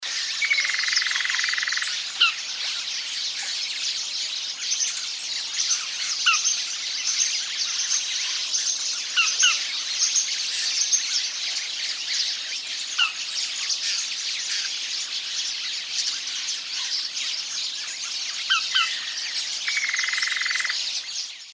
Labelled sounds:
Black-and-white Antbird (Myrmochanes hemileucus)
- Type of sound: song
- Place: Ilha Marchantaria, south of Manaus, Brazil
- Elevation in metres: 20
- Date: 2001-06-30 10:26
- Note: Downstream end of island. Flooded grass, bushes and cecropias